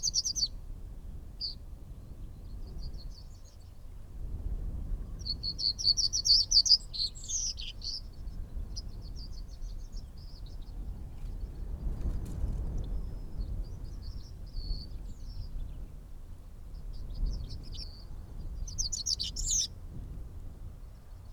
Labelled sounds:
Yellowhammer (Emberiza citrinella)
- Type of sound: song